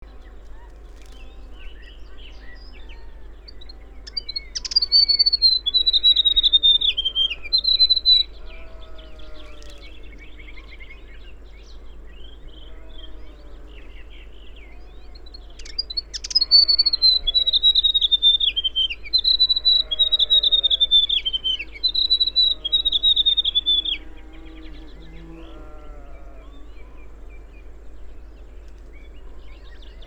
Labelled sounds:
Grey Gerygone (Gerygone igata)
- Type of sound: song
- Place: Te Oka, Christchurch City, Canterbury, New Zealand
- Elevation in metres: 400
- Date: 2013-10-17 09:30